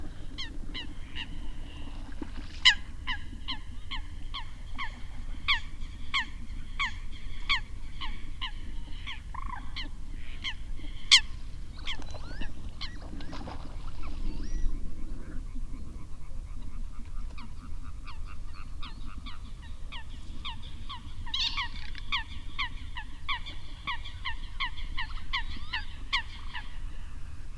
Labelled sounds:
Eurasian Coot (Fulica atra)
- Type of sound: call
- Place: Le Plessis-Lastelle, Manche, Normandie, France
- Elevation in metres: 0
- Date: 2018-04-26 22:05